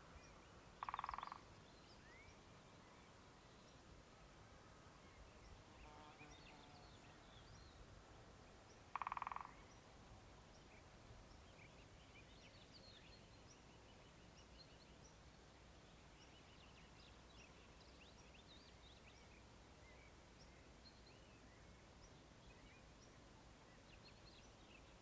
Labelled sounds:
Great Spotted Woodpecker (Dendrocopos major)
- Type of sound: drumming